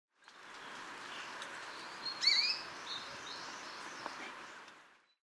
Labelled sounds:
Pink-browed Rosefinch (Carpodacus rodochroa)
- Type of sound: call
- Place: Chopta, Kedarnath NP, Uttarakhand, India
- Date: 2019-04-18 06:30